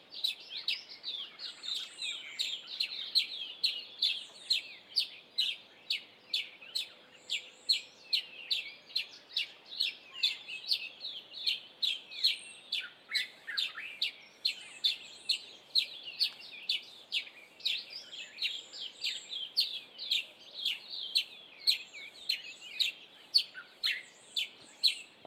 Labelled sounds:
Southern Grey-headed Sparrow (Passer diffusus)
- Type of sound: dawn song